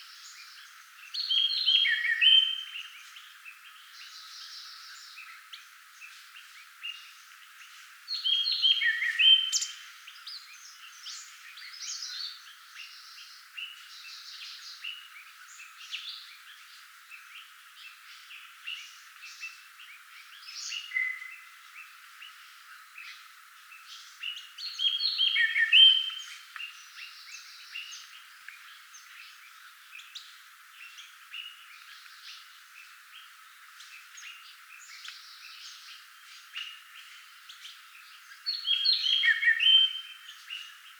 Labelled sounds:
Lesser Racket-tailed Drongo (Dicrurus remifer)
- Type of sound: song
- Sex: male
- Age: adult
- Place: Lower Dibang Valley (near 6 K.M. Point), East Division, Arunachal Pradesh, India
- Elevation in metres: 800
- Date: 2024-02-09 06:00